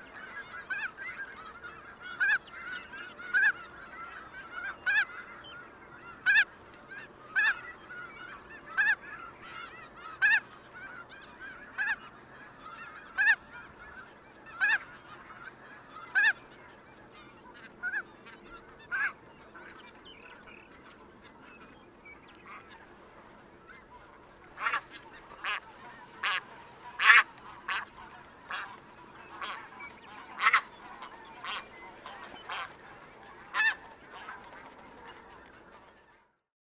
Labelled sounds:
Snow Goose (Anser caerulescens)
- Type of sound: flight call